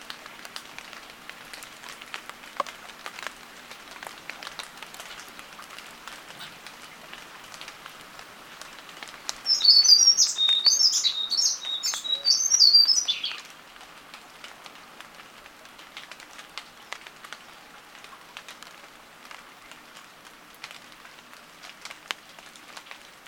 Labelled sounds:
Himalayan Shortwing (Brachypteryx cruralis)
- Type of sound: song